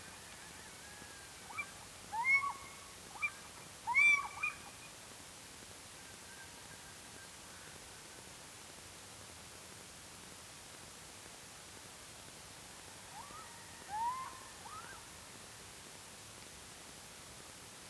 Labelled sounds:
Little Owl (Athene noctua)